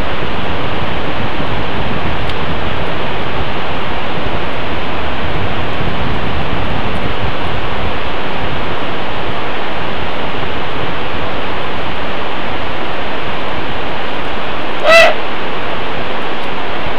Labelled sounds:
Eurasian Eagle-Owl (Bubo bubo)
- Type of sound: call